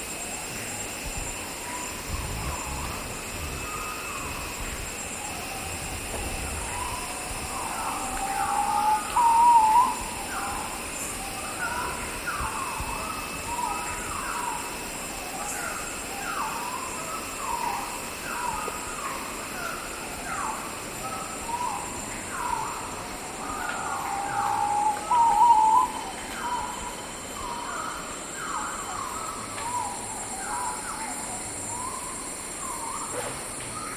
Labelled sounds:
Papuan Pitta (Erythropitta macklotii)
- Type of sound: song